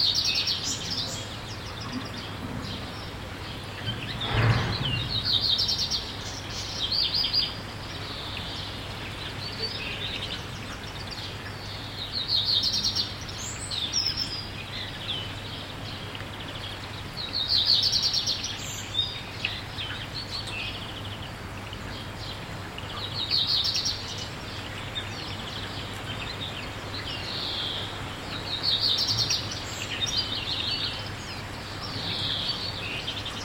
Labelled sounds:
Common Redstart (Phoenicurus phoenicurus)
- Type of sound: song